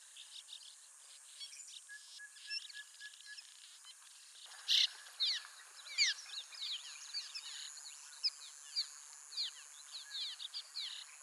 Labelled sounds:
American Cliff Swallow (Petrochelidon pyrrhonota)
- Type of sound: call